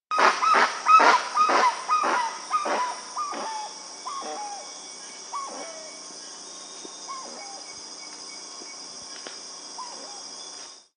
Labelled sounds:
Spix's Guan (Penelope jacquacu)
- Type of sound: call
- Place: Amazon Manu Lodge, Madre de Dios, Peru
- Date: 2009-07-22 18:00
- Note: ID certainty 100%. (Archiv. tape 543 side A track 84 seq. A)